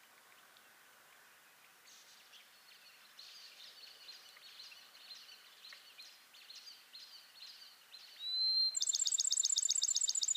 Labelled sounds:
Bachman's Sparrow (Peucaea aestivalis)
- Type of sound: song